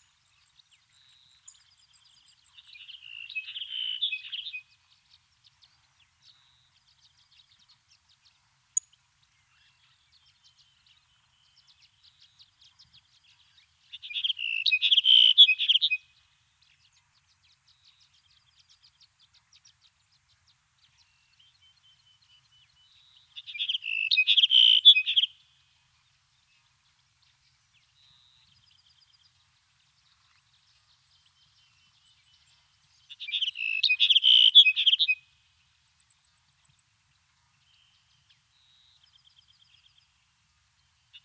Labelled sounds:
Sagebrush Sparrow (Artemisiospiza nevadensis)
- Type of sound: call, song
- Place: Little Firehole Road, Flaming Gorge NRA, Wyoming, United States
- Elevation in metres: 2100
- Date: 2013-05-17 07:37
- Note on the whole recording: I believe some faint calls are Sage Sparrow (Sagebrush Sparrow)